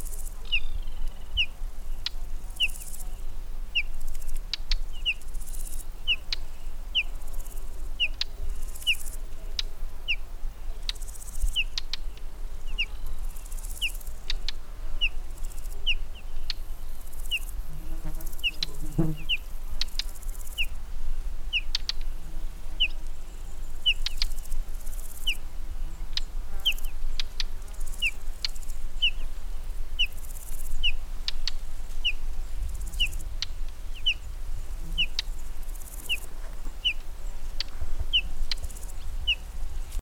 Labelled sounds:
Whinchat (Saxicola rubetra)
- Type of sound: alarm call